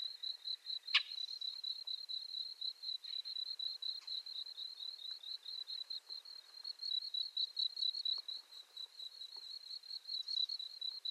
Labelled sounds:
Scott's Oriole (Icterus parisorum)